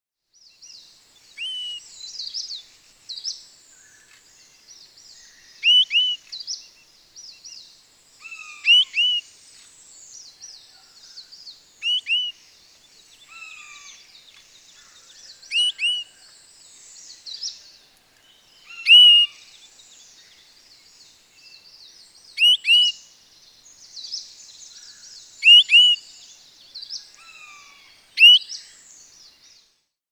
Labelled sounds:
Spectacled Finch (Callacanthis burtoni)
- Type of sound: call
- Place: Lokat Bangus (Little Bangus Valley), Jammu and Kashmir, India
- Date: 2019-06-28 5:58